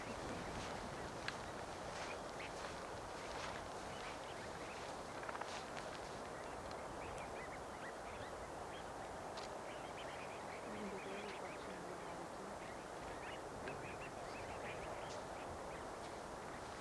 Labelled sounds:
Dunlin (Calidris alpina)